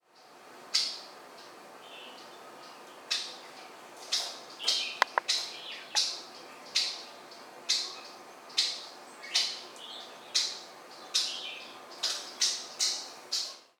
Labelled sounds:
Mauritius Fody (Foudia rubra)
- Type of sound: call
- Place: Blue Bay, Grand Port, Mauritius
- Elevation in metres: 10
- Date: 2013-02-10 06:30